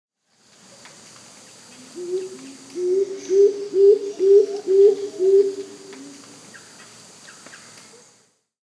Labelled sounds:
Superb Fruit Dove (Ptilinopus superbus)
- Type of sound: song
- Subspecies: superbus
- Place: Julatten, Mareeba Shire, Queensland, Australia
- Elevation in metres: 440
- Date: 2020-01-13 17:00
- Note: Single series of short, fast notes